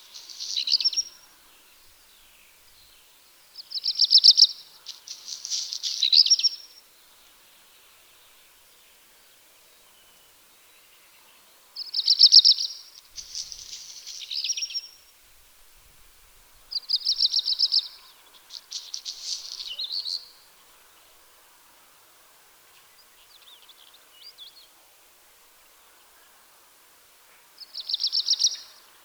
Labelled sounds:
Black Redstart (Phoenicurus ochruros)
- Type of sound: song